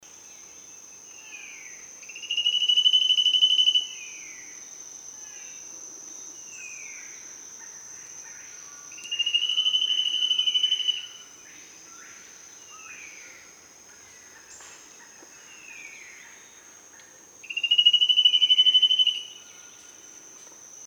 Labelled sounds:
Trilling Gnatwren (Ramphocaenus melanurus)
- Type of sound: song
- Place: Serra dos Carajás. Road to Salobo, Brazil
- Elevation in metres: 700
- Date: 2002-01-30 07:23